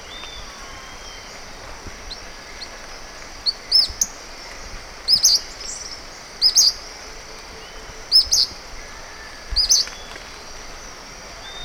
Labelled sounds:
Yellow-olive Flatbill (Tolmomyias sulphurescens)
- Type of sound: song